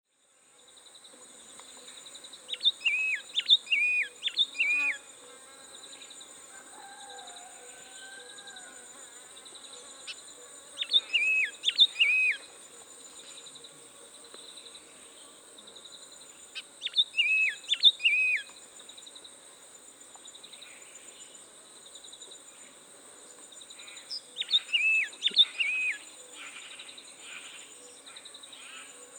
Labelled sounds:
White-shouldered Black Tit (Melaniparus guineensis)
- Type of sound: song
- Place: Kalakpa Forest, Ghana
- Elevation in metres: 70
- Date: 2017-11-15 07:51